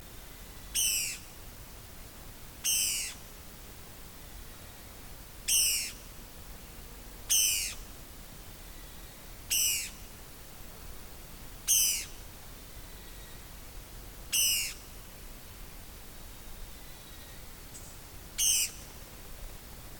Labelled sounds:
Tufted Antshrike (Mackenziaena severa)
- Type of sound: call
- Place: Reserva Biológica do Aguaí, Nova Veneza, Santa Catarina, Santa Catarina, Brazil
- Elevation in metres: 320
- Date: 2013-05-29 16:00